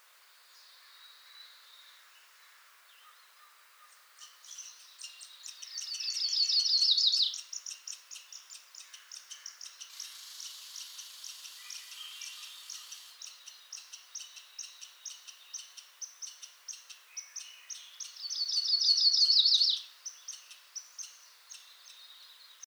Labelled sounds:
Audubon's Warbler (Setophaga auduboni)
- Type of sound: song